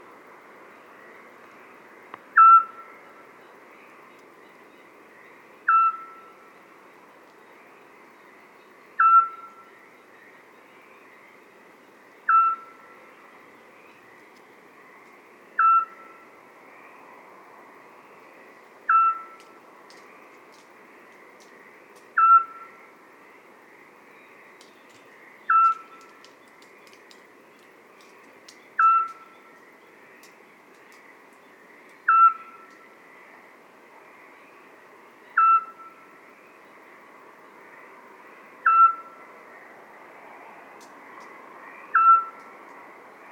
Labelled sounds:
Eurasian Scops Owl (Otus scops)
- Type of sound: song
- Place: Arrondissement des Sables-d'Olonne (near La Guérinière), Vendée, Pays de la Loire, France
- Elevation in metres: 20
- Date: 2022-04-15 23:34
- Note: Dodotronic parabolic mic + Tascam DR05X - Bois des Eloux - Noimoutier Recorded with Ulysse